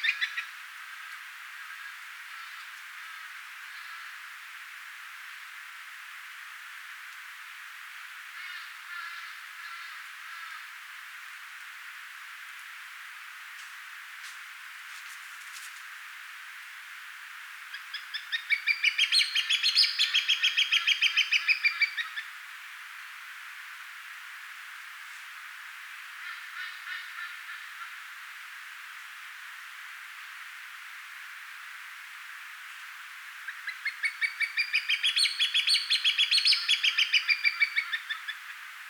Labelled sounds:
Crowned Hornbill (Lophoceros alboterminatus)
- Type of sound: song